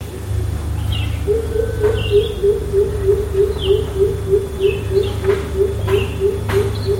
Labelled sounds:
Andaman Coucal (Centropus andamanensis)
- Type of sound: call
- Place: Port Blair, South Andaman, Andaman and Nicobar Islands, India
- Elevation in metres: 30
- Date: 2019-08-14 16:30
- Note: The call of a bid foraging in the open ground below